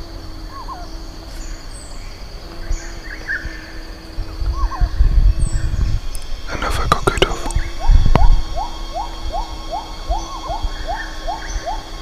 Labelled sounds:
Amboyna Cuckoo-Dove (Macropygia amboinensis)
- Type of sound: song